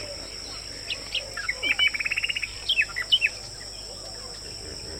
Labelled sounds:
Lesser Swamp Warbler (Acrocephalus gracilirostris)
- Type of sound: song
- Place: Queen Elizabeth National Park, Bushenyi, Western Region, Uganda
- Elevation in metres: 950
- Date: 2013-02-24 08:00